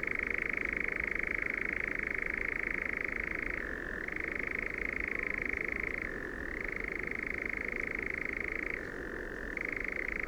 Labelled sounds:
European Nightjar (Caprimulgus europaeus)
- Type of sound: song